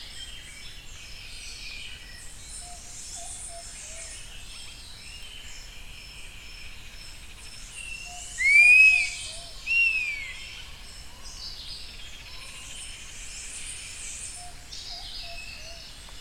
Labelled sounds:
Rufous Mourner (Rhytipterna holerythra)
- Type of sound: song
- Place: Bonampak, Chiapas, Mexico
- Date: 2003-04-09 09:00
- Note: ID certainty 100%. (Archiv. tape 163 side A track 13 seq. B)